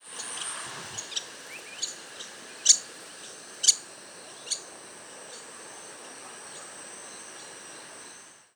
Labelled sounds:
Heart-spotted Woodpecker (Hemicircus canente)
- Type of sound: call
- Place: Padavayal, Palakkad, Kerala, India
- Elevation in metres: 900
- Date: 2021-10-20 10:30